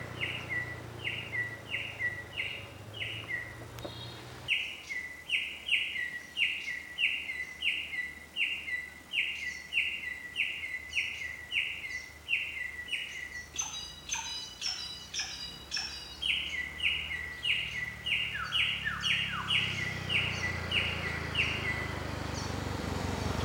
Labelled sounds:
Bare-throated Whistler (Pachycephala nudigula)
- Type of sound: song